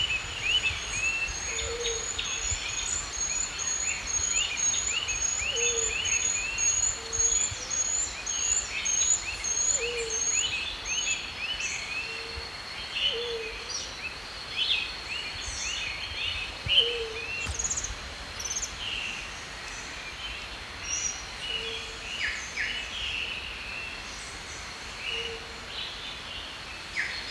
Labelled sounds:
Moustached Puffbird (Malacoptila mystacalis)
- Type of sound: song